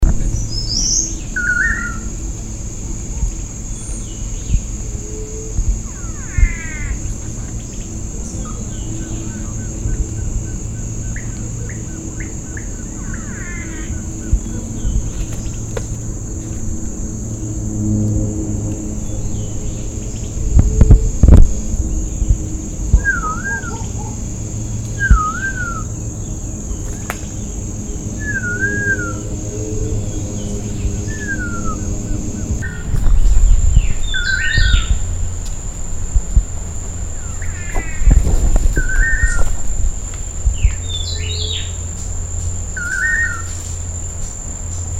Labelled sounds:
Long-tailed Manakin (Chiroxiphia linearis)
- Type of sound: song
- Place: El Rodeo, Ciudad Colon, San Jose, Costa Rica
- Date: 2009-08-08